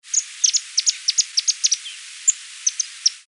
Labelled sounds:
White-bellied Tyrannulet (Serpophaga munda)
- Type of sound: song
- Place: Santivaðez, Cochabamba, Bolivia
- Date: 2000-09-24